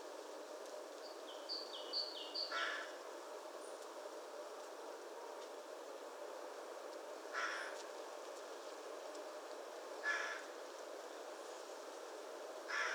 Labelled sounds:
Carrion Crow (Corvus corone)